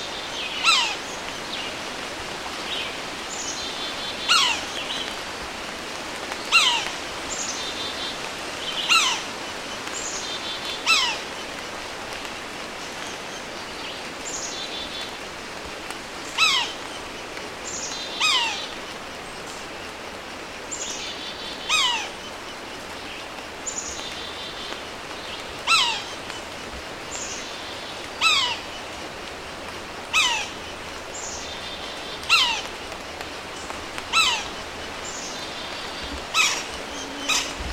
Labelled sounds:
Yellow-bellied Sapsucker (Sphyrapicus varius)
- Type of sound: call